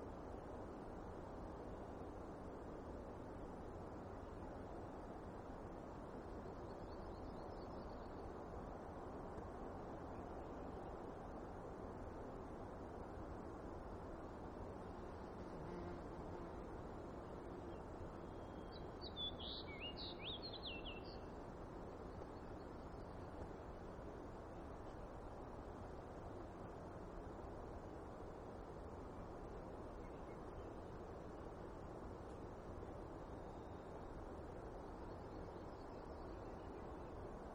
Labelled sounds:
Red Fox Sparrow (Passerella iliaca)
- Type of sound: song